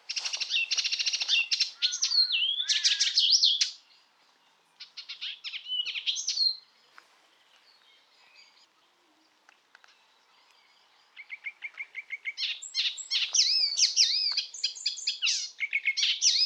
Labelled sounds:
Icterine Warbler (Hippolais icterina)
- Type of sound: song